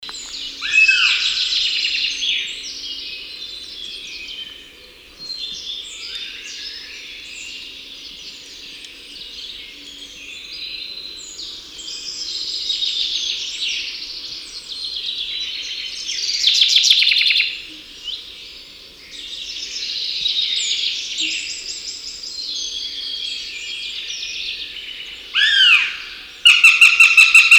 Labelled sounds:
Northern Goshawk (Accipiter gentilis)
- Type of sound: call
- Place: Elferinkshave, Haaksbergen, Overijssel, Netherlands
- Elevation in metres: 40
- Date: 2020-04-27 07:00